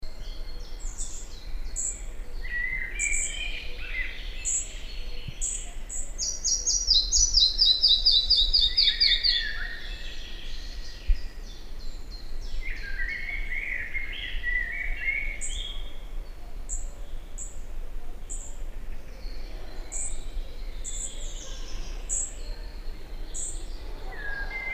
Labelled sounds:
Red-breasted Flycatcher (Ficedula parva)
- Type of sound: call, song
- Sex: male
- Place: Cisy Staropolskie Nature Reserve (near WIerzchlas), Kujawsko-Pomorskie Voivodeship, Poland
- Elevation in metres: 110
- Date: 2014-05-29 16:30
- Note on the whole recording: Leon Wyczółkowski's Cisy Staropolskie Nature Reserve. Oldest Nature Reserve in Poland, second old in Europe. Protects the most abundant cluster of European yew on natural position in Europe